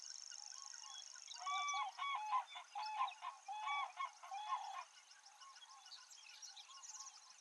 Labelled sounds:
Common Crane (Grus grus)
- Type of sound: duet
- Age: adult
- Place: Lawki Swamp, Biebrza NP, Gm. Trzcianne, moniecki, podlaskie, Poland
- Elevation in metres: 100
- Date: 2020-06-21 04:30